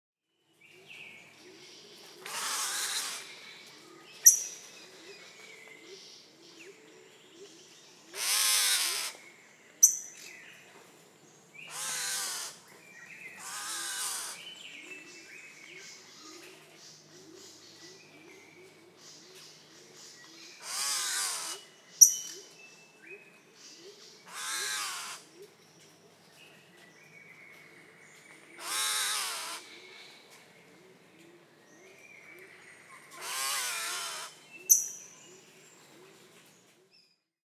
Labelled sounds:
Spotted Catbird (Ailuroedus maculosus)
- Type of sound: call
- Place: Julatten, Mareeba Shire, Queensland, Australia
- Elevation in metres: 460
- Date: 2020-01-15 08:00